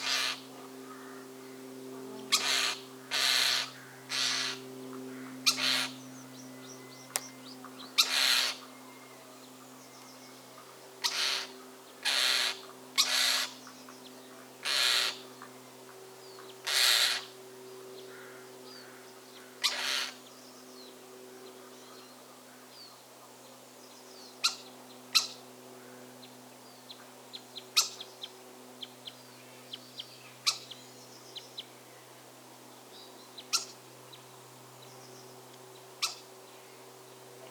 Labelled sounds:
Red Crossbill (Loxia curvirostra)
- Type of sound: call, flight call
- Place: Knott End-on-Sea, Fylde, Lancashire, England, United Kingdom
- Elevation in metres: 0
- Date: 2021-04-18 08:56
- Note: N6. Recorded using a Sony PCM-M10 digital audio recorder. Edited using Audacity; high pass filter